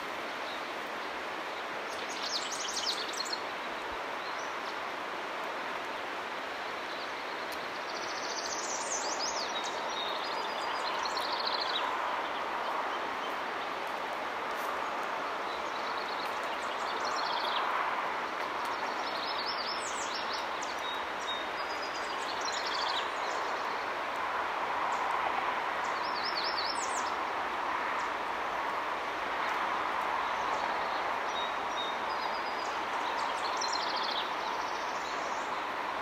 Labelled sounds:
House Wren (Troglodytes aedon)
- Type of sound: song
- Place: Old St Vrain Rd, United States
- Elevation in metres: 1700
- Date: 2018-06-04 07:45